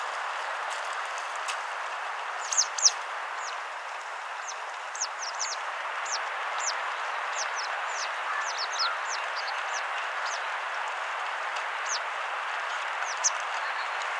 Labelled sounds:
Citrine Wagtail (Motacilla citreola)
- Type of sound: call
- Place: Nainital (near Mailani Range), Kumaon Division, Uttarakhand, India
- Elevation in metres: 400
- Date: 2023-02-13 12:15